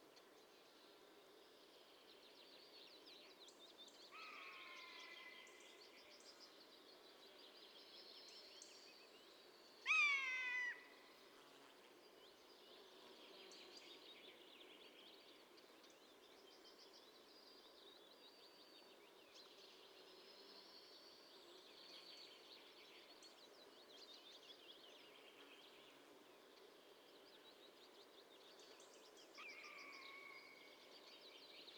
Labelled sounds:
Common Buzzard (Buteo buteo)